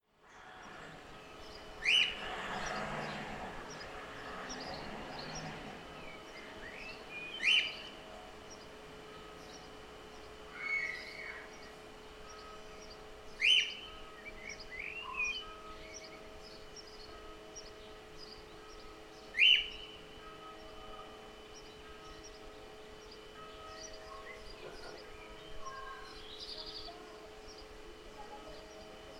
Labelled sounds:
Cockatiel (Nymphicus hollandicus)
- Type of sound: call
- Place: Arrondissement de Poitiers (near Poitiers), Vienne, Nouvelle-Aquitaine, France
- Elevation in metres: 100
- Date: 2021-06-11 12:00
- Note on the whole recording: Perched on a wire in the middle of the street for a few minutes